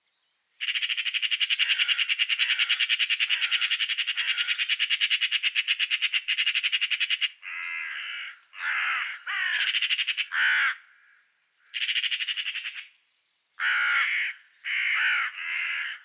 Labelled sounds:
Eurasian Magpie (Pica pica)
- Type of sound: alarm call
- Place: Bernissart, Hainaut, Wallonie, Belgium
- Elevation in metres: 20
- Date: 2019-02-25 13:30